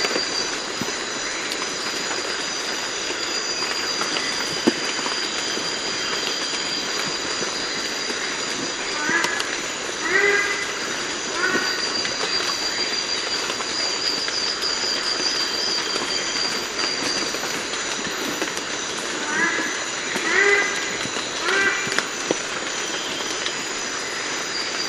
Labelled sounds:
Collared Brushturkey (Talegalla jobiensis)
- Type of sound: call